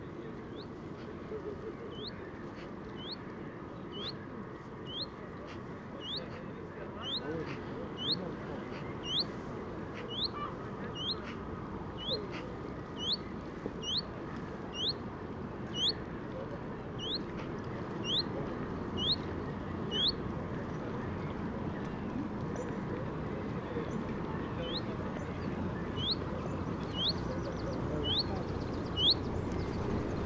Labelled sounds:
Common Redstart (Phoenicurus phoenicurus)
- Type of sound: call
- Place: Walthamstow Wetlands, London Wildlife Trust (near London), Greater London, England, United Kingdom
- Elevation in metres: 10
- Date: 2023-04-09 15:30